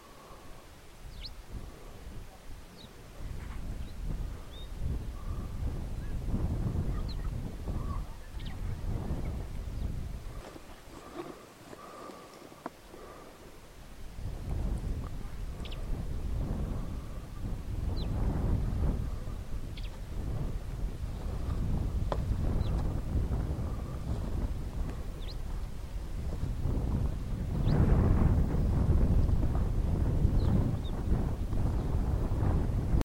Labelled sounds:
Somali Starling (Onychognathus blythii)
- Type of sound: call